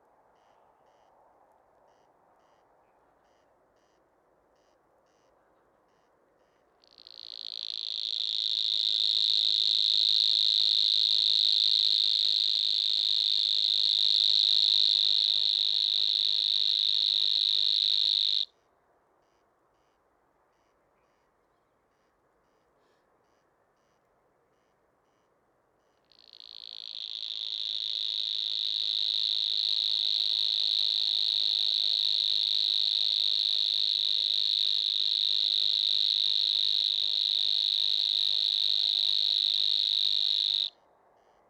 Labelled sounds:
Savi's Warbler (Locustella luscinioides)
- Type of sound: song